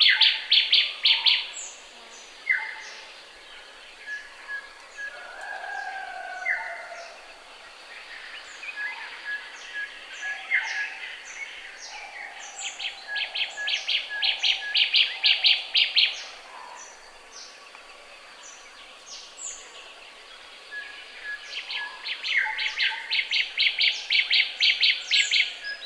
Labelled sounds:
Evergreen Forest Warbler (Bradypterus lopezi)
- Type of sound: song